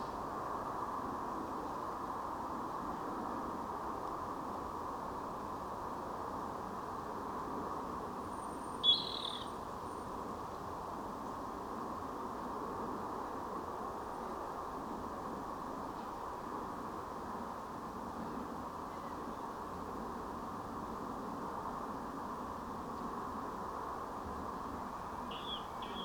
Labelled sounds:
Water Rail (Rallus aquaticus)
- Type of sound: nocturnal flight call